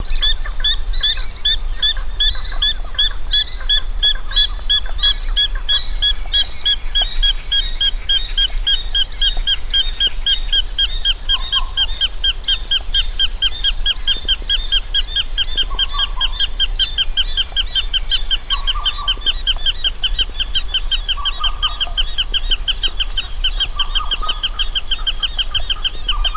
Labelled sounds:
Madagascar Flufftail (Sarothrura insularis)
- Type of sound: song
- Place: Bemanevika, Bealanana District, Mahajanga Province, Madagascar
- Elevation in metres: 1600
- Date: 2020-12-03 10:00